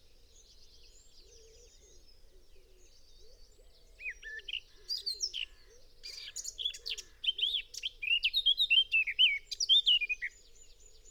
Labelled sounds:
Eurasian Blackcap (Sylvia atricapilla)
- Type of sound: song